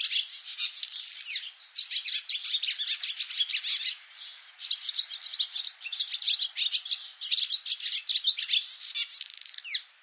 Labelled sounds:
Barn Swallow (Hirundo rustica)
- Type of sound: song